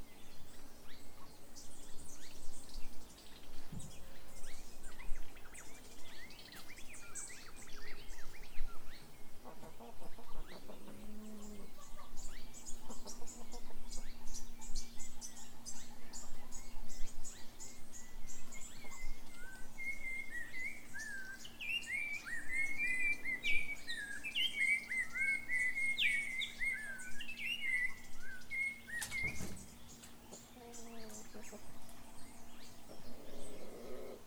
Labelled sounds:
Yellow-backed Oriole (Icterus chrysater)
- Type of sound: song